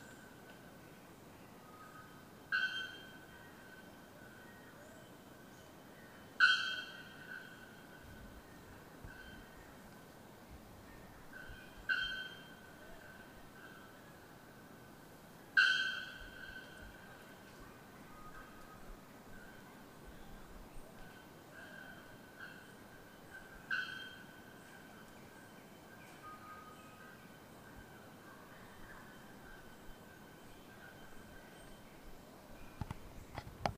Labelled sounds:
Bare-throated Bellbird (Procnias nudicollis)
- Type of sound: song